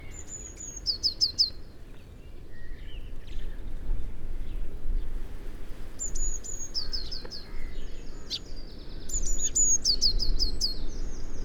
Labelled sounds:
Eurasian Blue Tit (Cyanistes caeruleus)
- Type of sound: call, song
- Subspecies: obscurus
- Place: Ryedale District (near Helperthorpe), North Yorkshire, England, United Kingdom
- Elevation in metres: 80
- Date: 2020-04-13 05:55